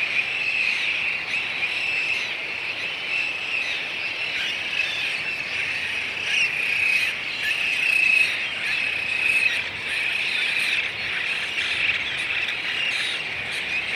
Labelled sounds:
Cassin's Auklet (Ptychoramphus aleuticus)
- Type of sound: song